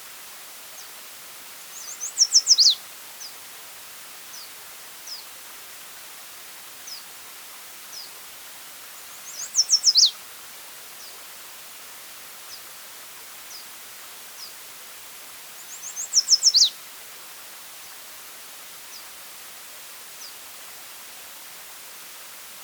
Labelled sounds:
American Yellow Warbler (Setophaga aestiva)
- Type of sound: song